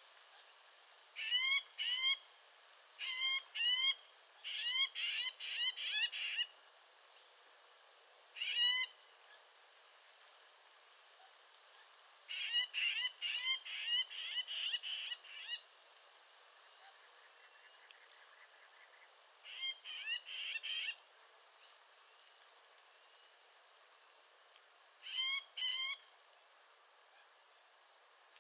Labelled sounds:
Loggerhead Shrike (Lanius ludovicianus)
- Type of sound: call